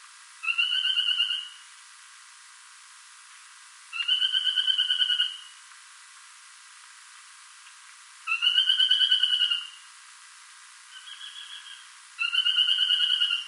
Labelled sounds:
Narino Tapaculo (Scytalopus vicinior)